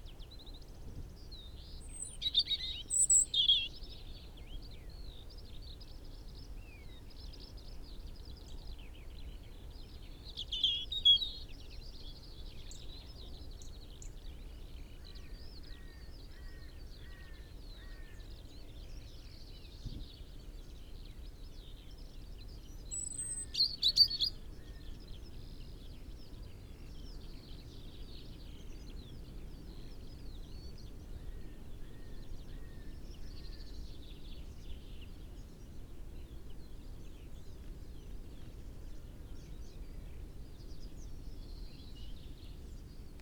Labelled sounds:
European Robin (Erithacus rubecula)
- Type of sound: song